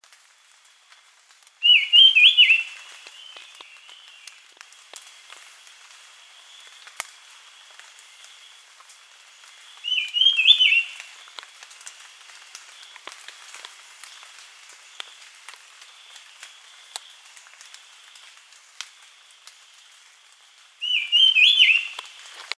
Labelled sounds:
Rufous-throated Fulvetta (Schoeniparus rufogularis)
- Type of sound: song
- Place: Vietnam Cuc Phuong, Vietnam
- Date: 2009-03-20